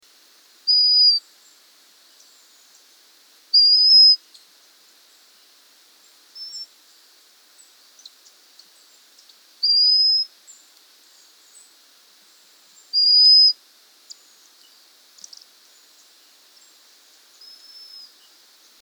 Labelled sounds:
Patagonian Tyrant (Colorhamphus parvirostris)
- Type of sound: call
- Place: Reserva Nacional Altos de Lircay, VII Region., Chile
- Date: 2010-02-02 11:15